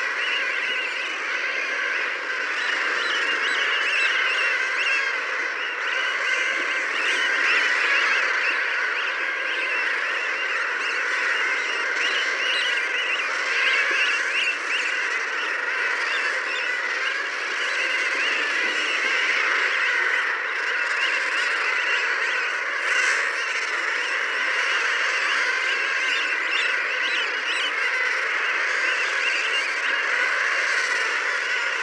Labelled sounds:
Common Murre (Uria aalge)
- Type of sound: call